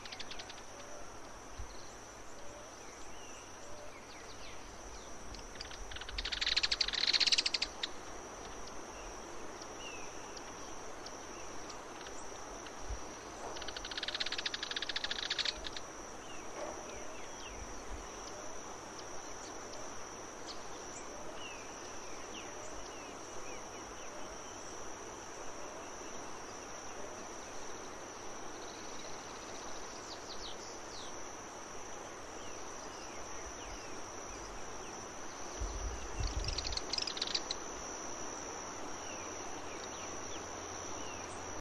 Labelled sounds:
Necklaced Spinetail (Synallaxis stictothorax)